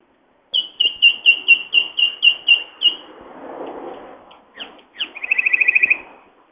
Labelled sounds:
White-throated Treecreeper (Cormobates leucophaea)
- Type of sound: call, song
- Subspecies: leucophaea
- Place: Lane Cove National Park, NSW, Australia
- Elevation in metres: 45
- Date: 2012-01-06 16:00
- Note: Observed closely. Positive identification